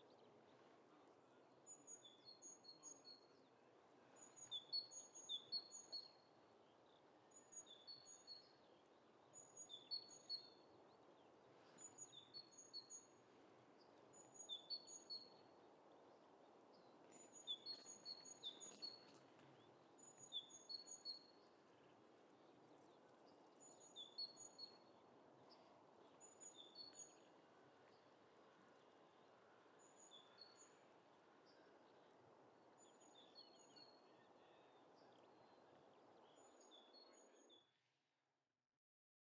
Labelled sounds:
Great Tit (Parus major)
- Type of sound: song